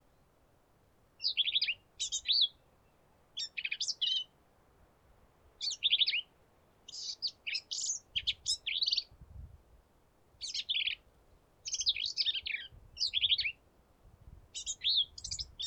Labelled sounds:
Black-capped Vireo (Vireo atricapilla)
- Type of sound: song
- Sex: male
- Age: adult
- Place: Indiahoma, Comanche County, Oklahoma, United States
- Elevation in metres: 500
- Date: 2023-04-16 10:00